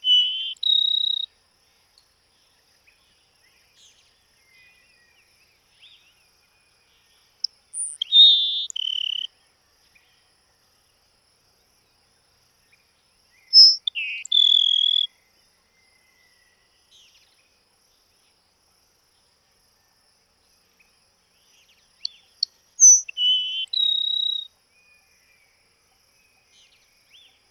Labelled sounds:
Grassland Sparrow (Ammodramus humeralis)
- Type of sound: song